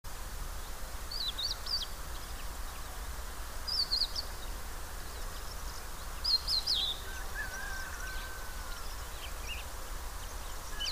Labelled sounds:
Crested Lark (Galerida cristata)
- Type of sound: flight call
- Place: espartinas, sevilla, andalucía, Spain
- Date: 2017-01-13